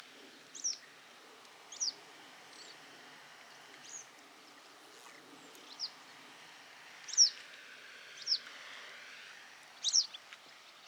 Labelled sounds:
Western Yellow Wagtail (Motacilla flava)
- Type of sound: flight call
- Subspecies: iberiae
- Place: Rogliano, Haute-Corse, Corse, France
- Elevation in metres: 0
- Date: 2023-05-03 21:00